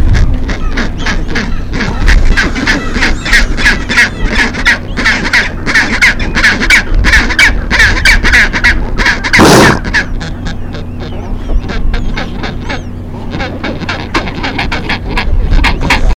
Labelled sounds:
Chinstrap Penguin (Pygoscelis antarcticus)